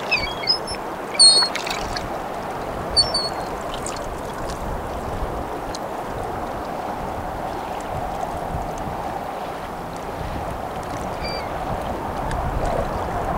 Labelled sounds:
Ring-billed Gull (Larus delawarensis)
- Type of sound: call